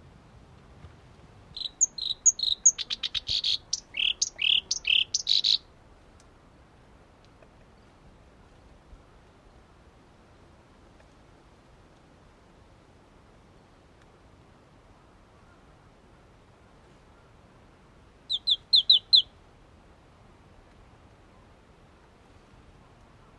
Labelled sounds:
Black-browed Reed Warbler (Acrocephalus bistrigiceps)
- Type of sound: song